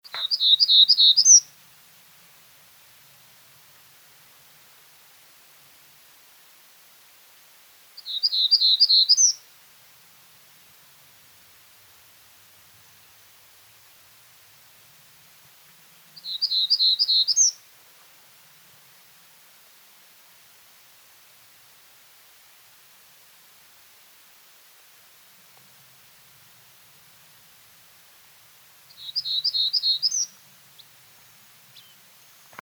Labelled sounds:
Black-throated Grey Warbler (Setophaga nigrescens)
- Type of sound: song
- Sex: male
- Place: Cold Creek, Clark County, Nevada, United States
- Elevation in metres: 2000
- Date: 2019-05-12 09:30
- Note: About 20ft away in pinyin-juniper forest